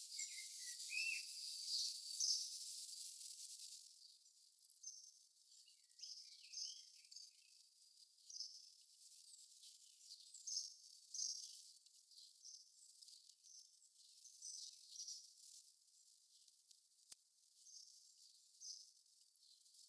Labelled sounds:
House Sparrow (Passer domesticus)
- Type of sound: call